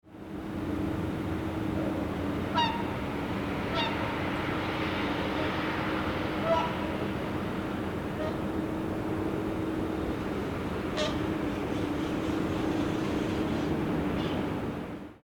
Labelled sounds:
Whooper Swan (Cygnus cygnus)
- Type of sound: nocturnal flight call
- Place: Loo, Jõelähtme Parish, Harju maakond, Estonia
- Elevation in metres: 40
- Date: 2019-11-16 18:43